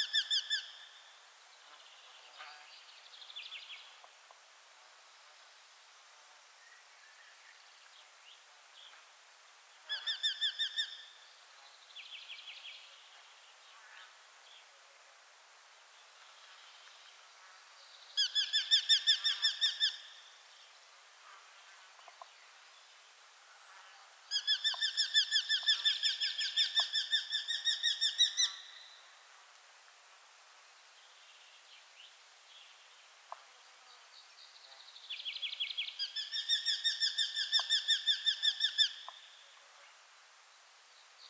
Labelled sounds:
Eurasian Hobby (Falco subbuteo)